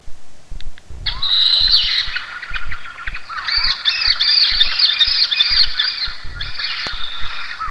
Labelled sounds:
Black-headed Parrot (Pionites melanocephalus)
- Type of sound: song
- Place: Caura - Las Trincheras, Venezuela
- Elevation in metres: 50